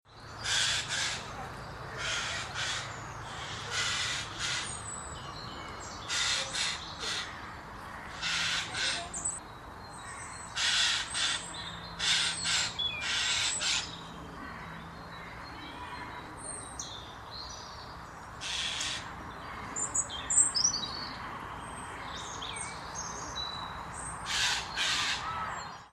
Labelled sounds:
Eurasian Jay (Garrulus glandarius)
- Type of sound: call
- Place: Genneper Parken, Eindhoven, Noord-Brabant, Netherlands
- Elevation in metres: 20
- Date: 2020-03-14 09:53